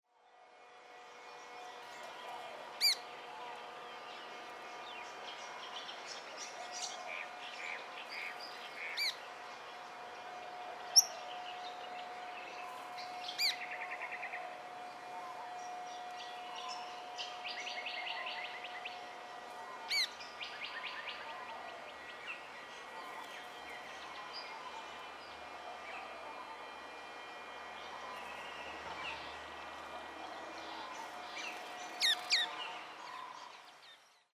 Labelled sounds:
White-throated Honeyeater (Melithreptus albogularis)
- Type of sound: call
- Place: Cairns, Queensland, Australia
- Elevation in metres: 0
- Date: 2015-08-11 09:30